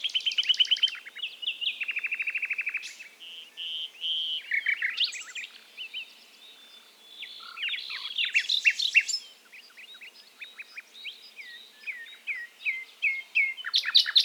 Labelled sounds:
Common Nightingale (Luscinia megarhynchos)
- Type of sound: song